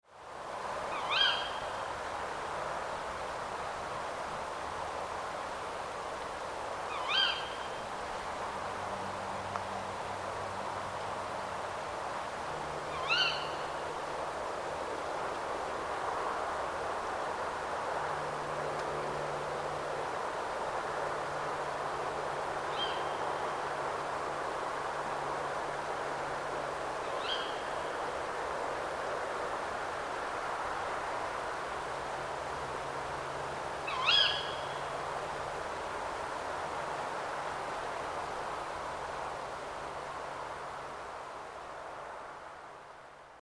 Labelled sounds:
Tawny Owl (Strix aluco)
- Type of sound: call
- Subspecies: sylvatica
- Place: Old Woking, Surrey, England, United Kingdom
- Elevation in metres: 20